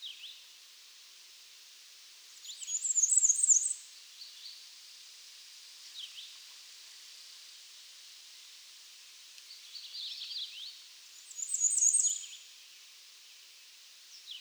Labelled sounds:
Bay-breasted Warbler (Setophaga castanea)
- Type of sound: song